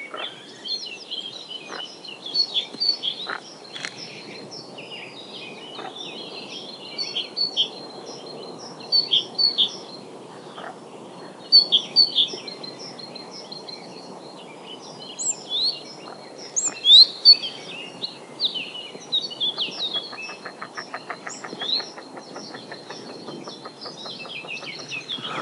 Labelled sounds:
Common Merganser (Mergus merganser)
- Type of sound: flight call